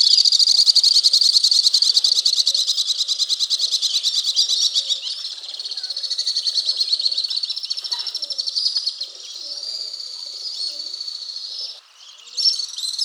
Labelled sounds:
Alpine Swift (Tachymarptis melba)